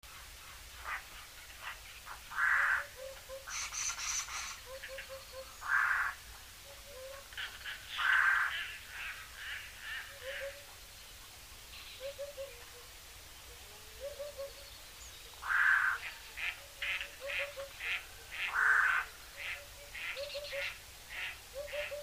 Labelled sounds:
Eurasian Hoopoe (Upupa epops)
- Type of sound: call, song
- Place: la lantejuela, sevilla, andalucía, Spain
- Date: 2016-04-07